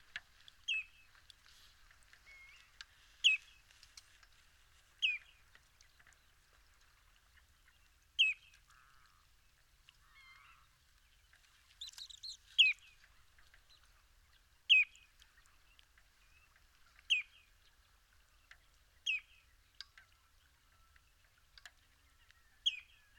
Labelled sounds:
Lesser Yellowlegs (Tringa flavipes)
- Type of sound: alarm call
- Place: Paredones, Ahome, Sinaloa, Mexico
- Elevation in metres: 0
- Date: 2020-01-14 12:30